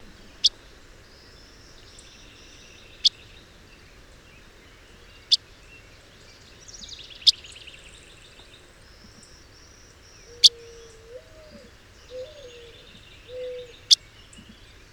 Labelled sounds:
Dickcissel (Spiza americana)
- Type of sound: call
- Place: Buena Vista Grasslands, Portage County, WI, United States
- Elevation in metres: 323
- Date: 2010-06-06 06:00